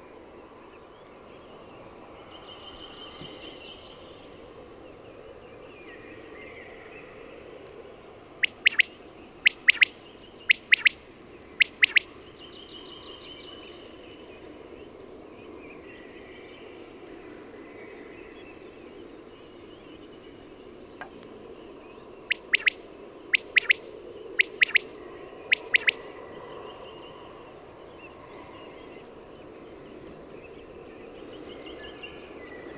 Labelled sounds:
Common Quail (Coturnix coturnix)
- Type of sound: song